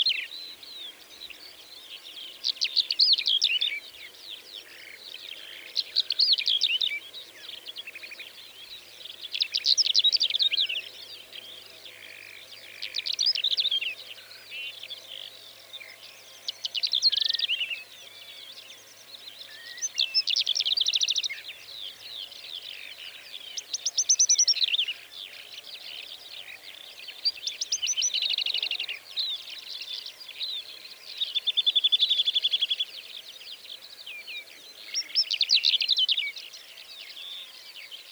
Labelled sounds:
Greater Short-toed Lark (Calandrella brachydactyla)
- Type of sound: song